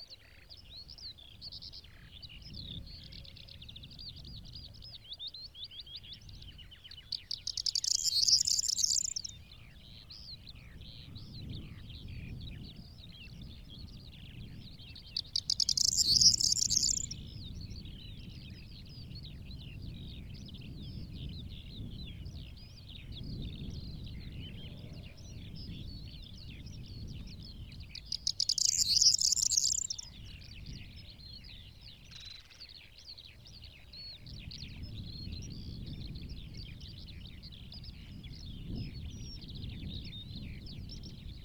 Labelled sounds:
Corn Bunting (Emberiza calandra)
- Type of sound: song